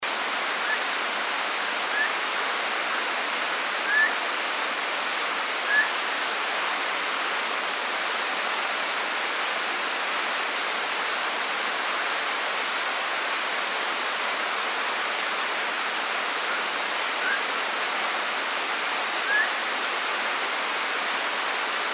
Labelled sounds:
Whitehead's Trogon (Harpactes whiteheadi)
- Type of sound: call
- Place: Mount Kinabalu, Sabah, Borneo, Malaysia
- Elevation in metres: 1600
- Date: 2008-07-08 15:46
- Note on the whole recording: Very soft calls from two recently fledged young. Perched about 10 m up near a stream. The parents were nearby but not vocalizing. Photo of one fledgling